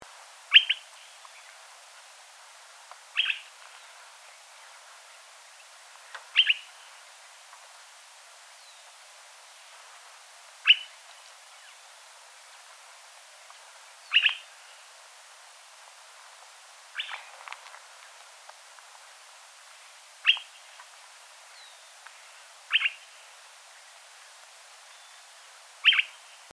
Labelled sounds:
California Thrasher (Toxostoma redivivum)
- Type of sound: call
- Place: Happy Canyon Road, Santa Barbara Co., California, United States
- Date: 2009-01-05 08:45